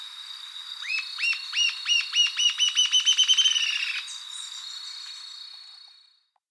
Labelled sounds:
Rufous-tailed Jacamar (Galbula ruficauda)
- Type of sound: song
- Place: Reserva Ecológica de Guapi Açu (REGUA), RJ, Brazil
- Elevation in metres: 30
- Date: 2015-09-06 07:00